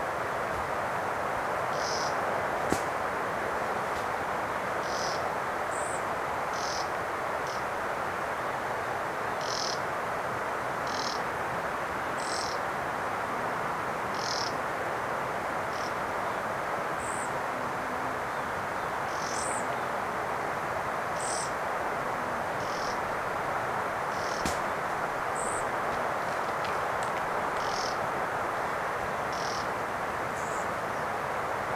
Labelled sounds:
Taiga Flycatcher (Ficedula albicilla)